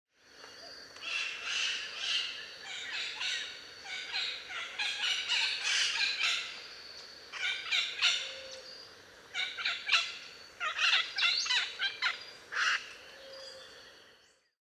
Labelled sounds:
Chestnut-fronted Macaw (Ara severus)
- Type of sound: call
- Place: Chocopot, Paramaribo outskirts, Suriname
- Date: 2014-03-08 09:00